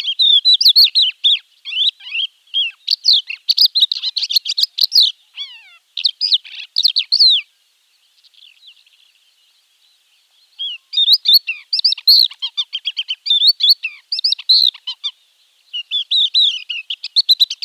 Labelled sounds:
Thekla's Lark (Galerida theklae)